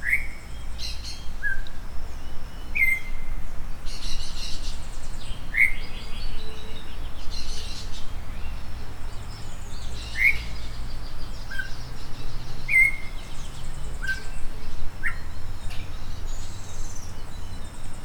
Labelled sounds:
Black-striped Sparrow (Arremonops conirostris)
- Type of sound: song